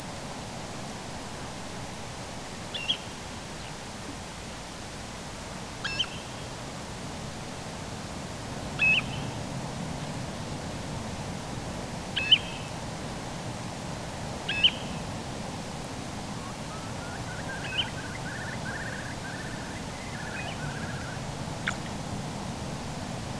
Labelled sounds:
Common Ringed Plover (Charadrius hiaticula)
- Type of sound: nocturnal flight call
- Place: Ireland (near Ballyvoge), Cork, County Cork, Ireland
- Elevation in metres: 50
- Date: 2021-09-14 05:00